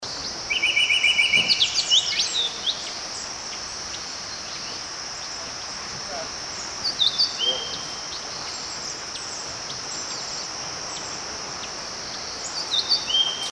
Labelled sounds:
Lesser Racket-tailed Drongo (Dicrurus remifer)
- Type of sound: song
- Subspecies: tectirostris
- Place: Narphung, Trashigang, Bhutan
- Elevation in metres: 2100
- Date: 2012-11-21 08:30